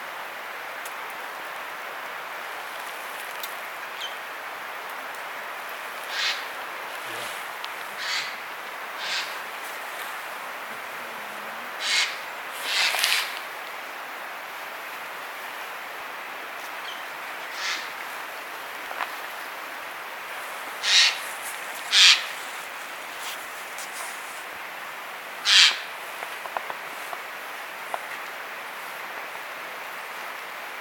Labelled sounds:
Eurasian Jay (Garrulus glandarius)
- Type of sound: call
- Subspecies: japonicus
- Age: adult
- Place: Yamanochi, Shimotakai District, Nagano, Japan
- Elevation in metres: 600
- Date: 2024-02-03 09:30
- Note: Single individual calling from high in forest, close to path in the snowy hills on way to snow monkey reserve